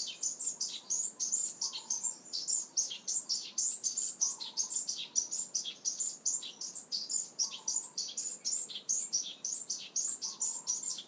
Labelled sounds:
Seychelles Sunbird (Cinnyris dussumieri)
- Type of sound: song